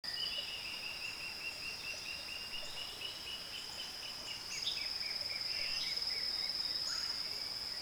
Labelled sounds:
Pacific Hornero (Furnarius cinnamomeus)
- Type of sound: song
- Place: Loja, Ecuador
- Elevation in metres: 480
- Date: 2014-04-18 15:00